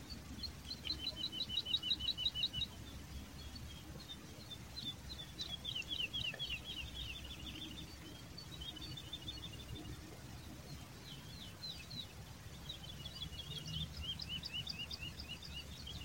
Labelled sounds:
Woodlark (Lullula arborea)
- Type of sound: song
- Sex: male
- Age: adult
- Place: Lapovci, Općina Trnava, Osječko-baranjska županija, Croatia
- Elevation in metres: 140
- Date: 2021-02-25 10:30
- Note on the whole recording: Two males in flight song. Habitat: vineyards and fields